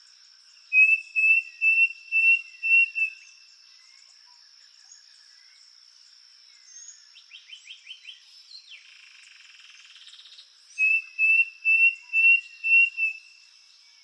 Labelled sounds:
Striped Cuckoo (Tapera naevia)
- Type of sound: song
- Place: Reinita Cielo Azul ProAves Reserve, Santander, Colombia
- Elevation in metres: 1400
- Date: 2016-12-25 08:00